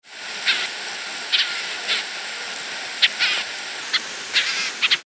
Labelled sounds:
Saffron-cowled Blackbird (Xanthopsar flavus)
- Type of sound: call
- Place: Estancia Los Quirquinchos, Entre Rios, Argentina
- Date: 2000-12-28